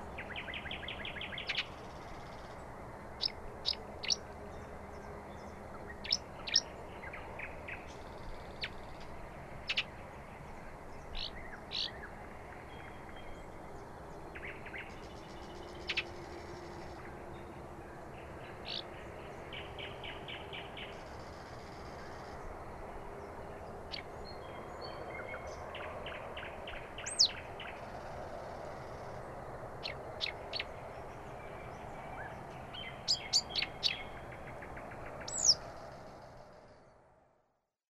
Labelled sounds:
Marsh Warbler (Acrocephalus palustris)
- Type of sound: song